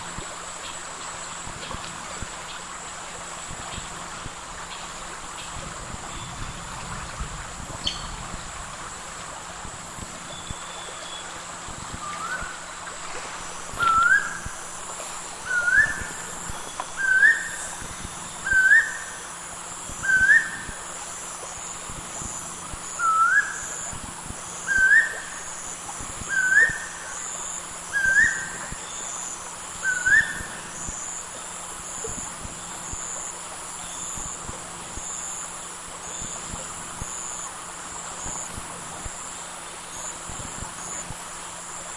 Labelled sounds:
Pacific Koel (Eudynamys orientalis)
- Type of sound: call